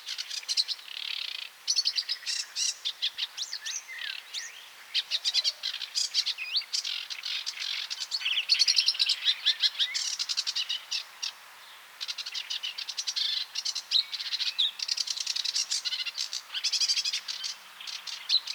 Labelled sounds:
Sedge Warbler (Acrocephalus schoenobaenus)
- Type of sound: song